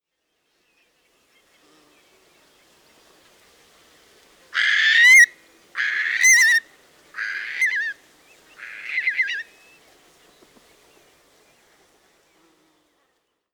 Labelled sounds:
Eurasian Curlew (Numenius arquata)
- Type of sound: call, flight call
- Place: Sint Jacobiparochie, Waadhoeke, Friesland, Netherlands
- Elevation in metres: 0
- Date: 2022-09-11 10:15